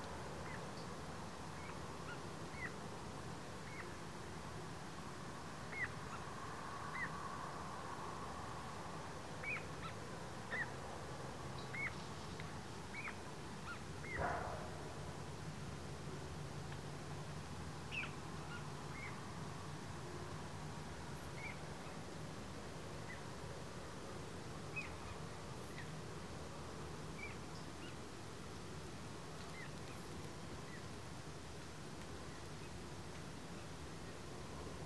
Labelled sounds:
Common Ringed Plover (Charadrius hiaticula)
- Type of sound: nocturnal flight call